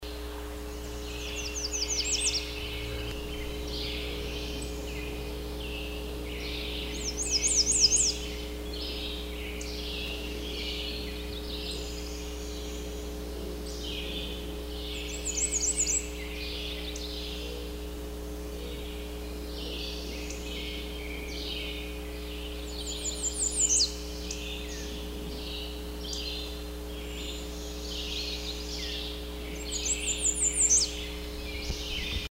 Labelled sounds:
American Redstart (Setophaga ruticilla)
- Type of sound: song
- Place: United States Cross Mountain, Norris, Tenessee, United States
- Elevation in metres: 800
- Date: 2013-05-22 08:00